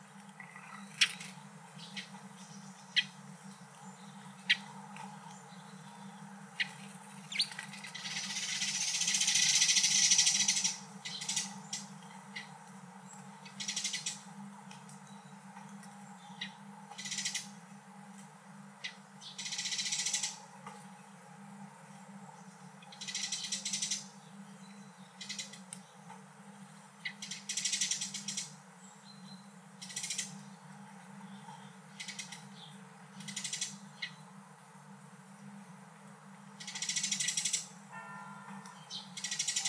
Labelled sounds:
Eurasian Tree Sparrow (Passer montanus)
- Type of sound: call
- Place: Bobingen / Schwettinger -in Bayern, Germany
- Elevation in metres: 516
- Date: 2021-07-27